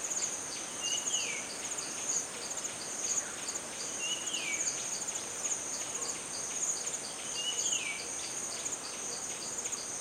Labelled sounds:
Puff-throated Babbler (Pellorneum ruficeps)
- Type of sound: call